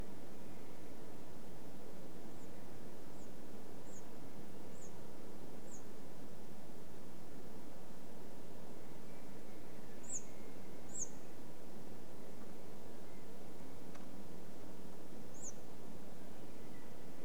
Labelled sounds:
Hawfinch (Coccothraustes coccothraustes)
- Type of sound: nocturnal flight call
- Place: Beaumont-lès-Valence, Drôme, Auvergne-Rhône-Alpes, France
- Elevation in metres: 150
- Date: 2020-03-18 03:52